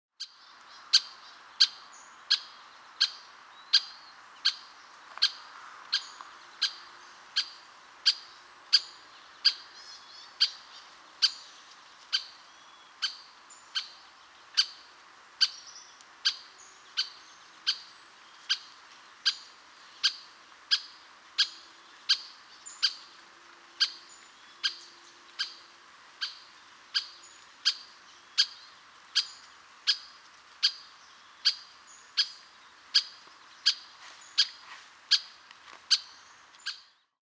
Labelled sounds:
Streaked Flycatcher (Myiodynastes maculatus)
- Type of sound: call
- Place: Metropolitan Park, Panama city, Panama
- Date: 2015-03-08 07:00